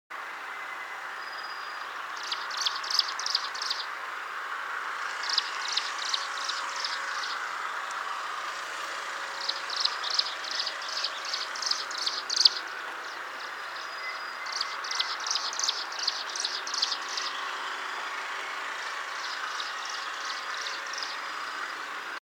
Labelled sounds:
Striped Prinia (Prinia striata)
- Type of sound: song
- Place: Xiding Eryanping Trail, Fanlu Township, Chiayi County, Taiwan
- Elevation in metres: 1300
- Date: 2018-03-21 10:21
- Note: Around 20m away. Tascam DR100 MKIII + Telinga Stereo MKII + 22" Parabola